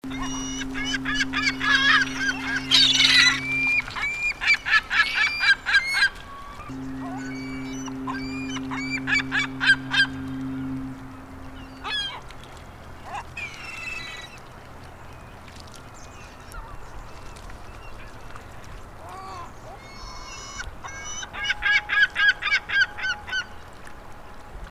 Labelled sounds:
California Gull (Larus californicus)
- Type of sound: call
- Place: Rocky Point Bird Observatory, Metchosin, Vancouver Island, BC, Canada
- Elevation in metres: 0
- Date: 2012-08-13 07:03